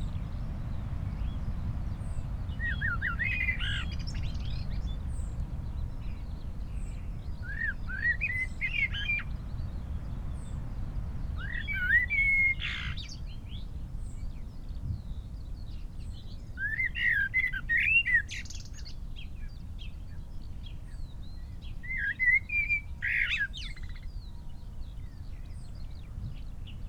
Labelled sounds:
Common Blackbird (Turdus merula)
- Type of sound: song